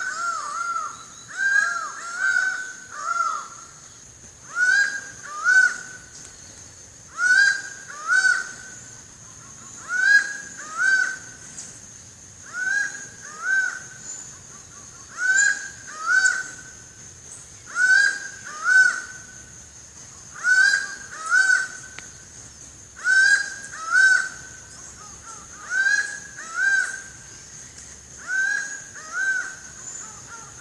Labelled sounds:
Laughing Falcon (Herpetotheres cachinnans)
- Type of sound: song